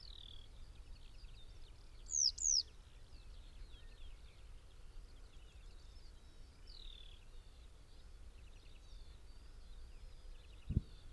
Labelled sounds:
Western Yellow Wagtail (Motacilla flava)